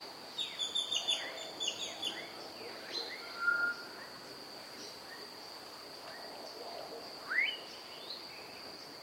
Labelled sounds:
Thicket Tinamou (Crypturellus cinnamomeus)
- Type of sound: song
- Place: Parque Bicentenario, El Salvador
- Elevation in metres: 850
- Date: 2014-03-19 07:00